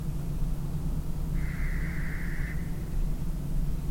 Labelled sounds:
Western Barn Owl (Tyto alba)
- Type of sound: call, flight call, nocturnal flight call
- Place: Münster, Münster, Nordrhein-Westfalen, Germany
- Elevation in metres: 60
- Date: 2019-09-09 01:12